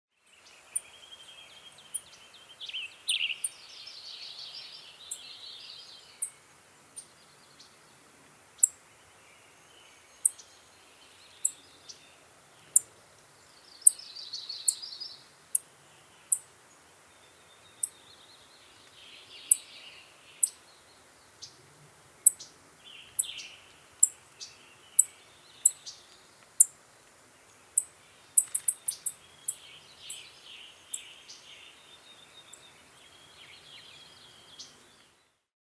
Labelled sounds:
Chipping Sparrow (Spizella passerina)
- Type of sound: call, flight call
- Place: Grand Teton National Park, Lupine Meadows Trail, Teton County, Wyoming, United States
- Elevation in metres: 2100
- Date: 2015-06-02 10:59
- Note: foraging on ground, flight at end